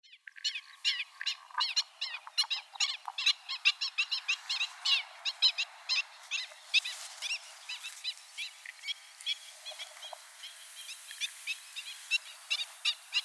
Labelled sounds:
Black-winged Stilt (Himantopus himantopus)
- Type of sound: alarm call
- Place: Saint-Georges-d'Oléron, Charente-Maritime, Nouvelle-Aquitaine, France
- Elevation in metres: 0
- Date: 2012-06-06 09:30